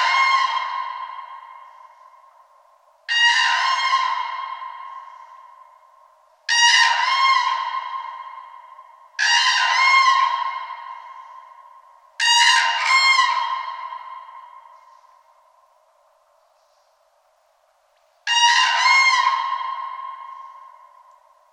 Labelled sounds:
Common Crane (Grus grus)
- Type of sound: call